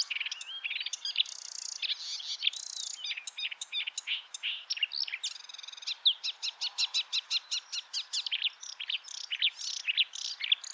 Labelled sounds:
Marsh Warbler (Acrocephalus palustris)
- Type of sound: song